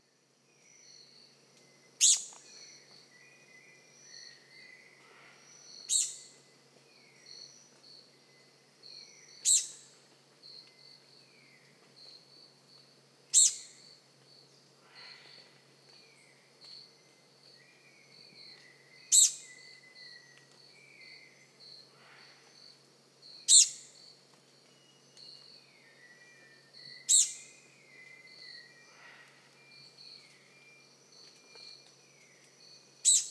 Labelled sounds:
Chestnut-belted Gnateater (Conopophaga aurita)
- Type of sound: song
- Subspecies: pallida
- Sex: male
- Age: adult
- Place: Parauapebas, Pará, Brazil
- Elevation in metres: 320
- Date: 2022-06-25 07:59